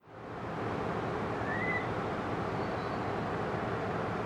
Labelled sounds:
Little Grebe (Tachybaptus ruficollis)
- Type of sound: nocturnal flight call
- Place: Kisa Kulla (near Kisa), Kinda Municipality, Östergötlands län, Sweden
- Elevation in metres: 130
- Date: 2020-04-06 01:30
- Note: Little Grebe, Tachybaptus ruficollis?